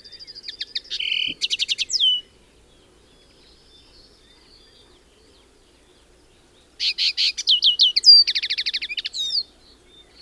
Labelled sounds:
Common Linnet (Linaria cannabina)
- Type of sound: song